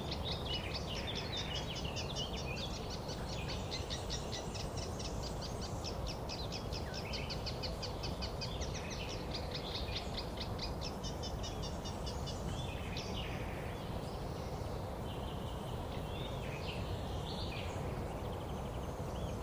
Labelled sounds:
African Reed Warbler (Acrocephalus baeticatus)
- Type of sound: song